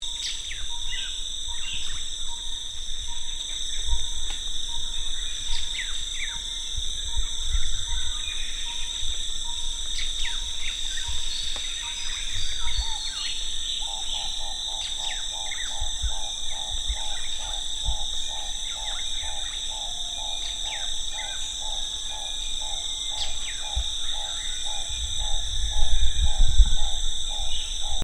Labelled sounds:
Yellow-lored Bristlebill (Bleda notatus)
- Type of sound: call
- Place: Chimpanzee Camp, Korup National Park, Cameroon
- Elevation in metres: 160
- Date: 2015-03-14 07:45
- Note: Calling in the understory in primary rainforest near Nemaha Ledges above Chimpanzee Camp. Part of a mixed species flock